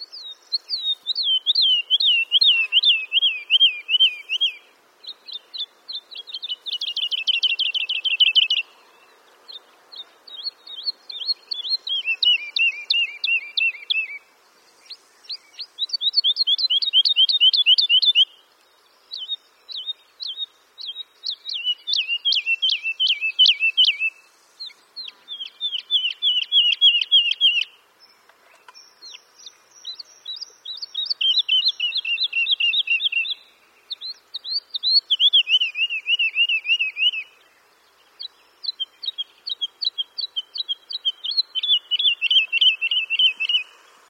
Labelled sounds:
Woodlark (Lullula arborea)
- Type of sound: song